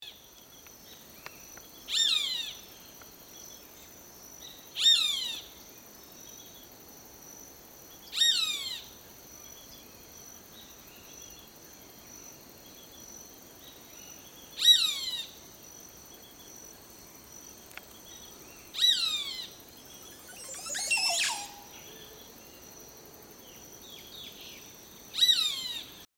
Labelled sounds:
Roadside Hawk (Rupornis magnirostris)
- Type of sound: call
- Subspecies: griseocauda
- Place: Entrance road to Punta Izopo National Park, Atlantida, Honduras
- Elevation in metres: 10
- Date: 2013-11-16 06:00
- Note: Photograph of this Rupornis magnirostris (adult) is published in the eBird report